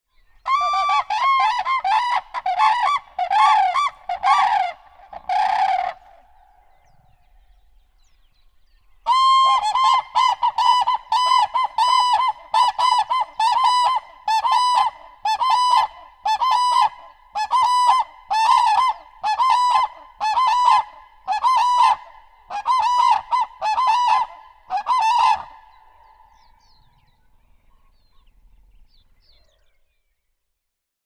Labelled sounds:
Common Crane (Grus grus)
- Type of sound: call, song
- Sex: female, male
- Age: adult
- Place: Gmina Kampinos (near Kampinos), warszawski zachodni, mazowieckie, Poland
- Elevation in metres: 90
- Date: 2020-04-13 06:00